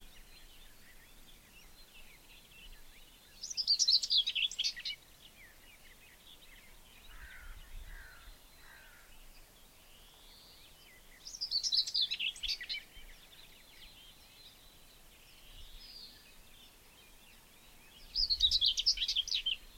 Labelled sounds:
Common Whitethroat (Curruca communis)
- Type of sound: song
- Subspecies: communis
- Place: Järveküla, Tarvastu Parish, Viljandi County, Estonia
- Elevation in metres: 50
- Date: 2017-07-09 06:00